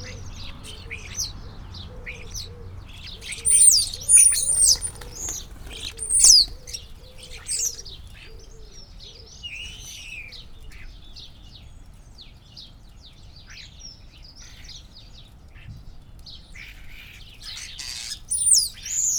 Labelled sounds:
Common Starling (Sturnus vulgaris)